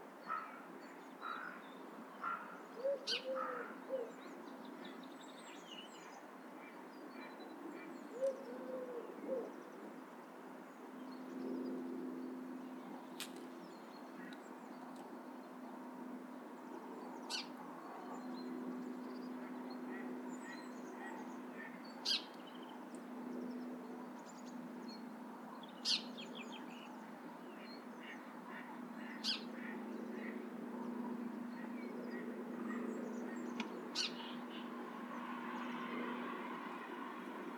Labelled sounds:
House Sparrow (Passer domesticus)
- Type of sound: call